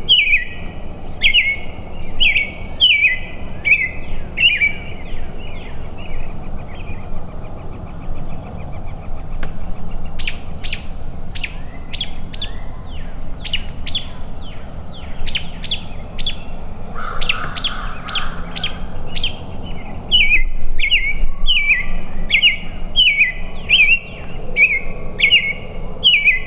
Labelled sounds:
American Robin (Turdus migratorius)
- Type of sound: song